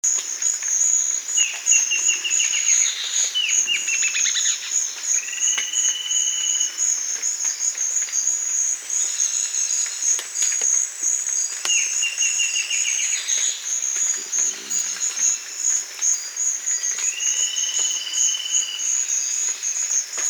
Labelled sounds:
Spix's Warbling Antbird (Hypocnemis striata)
- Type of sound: song
- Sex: female, male
- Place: Pousada Thaimaçu. Rio Cururu, Brazil
- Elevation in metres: 180
- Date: 2003-04-13 06:13